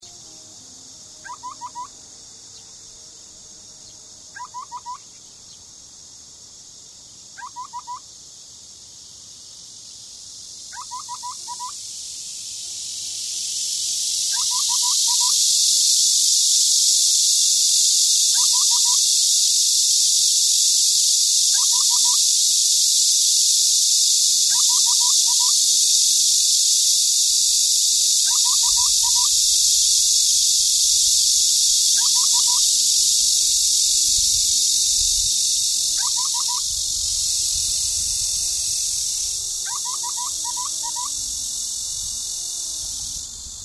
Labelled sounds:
Taiwan Scimitar Babbler (Pomatorhinus musicus)
- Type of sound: song
- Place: Wugu District, New Taipei City, Taiwan
- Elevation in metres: 0
- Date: 2013-06-28 07:20